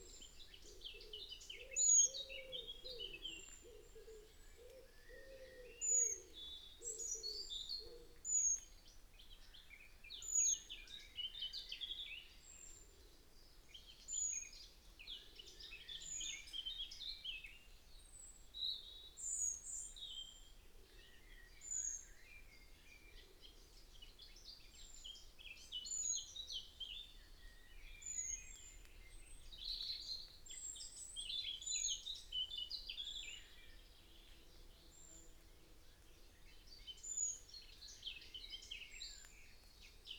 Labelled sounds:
Eurasian Treecreeper (Certhia familiaris)
- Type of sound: call